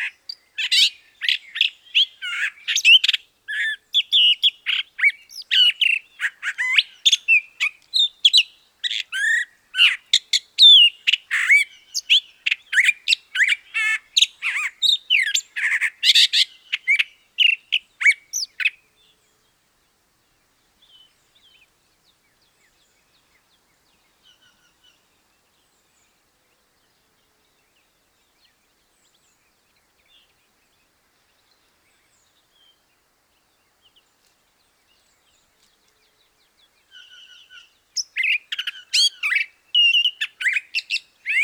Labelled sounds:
Long-billed Thrasher (Toxostoma longirostre)
- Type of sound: song